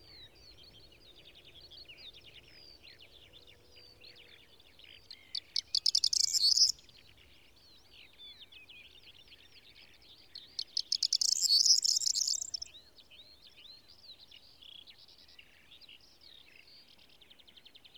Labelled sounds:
Corn Bunting (Emberiza calandra)
- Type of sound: song